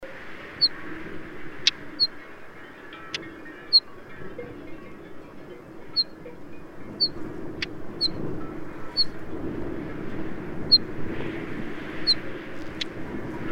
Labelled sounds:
Northern Wheatear (Oenanthe oenanthe)
- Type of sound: call
- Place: Coll de Pal, Bagà, Catalunya, Spain
- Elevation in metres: 1900
- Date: 2012-07-08 16:54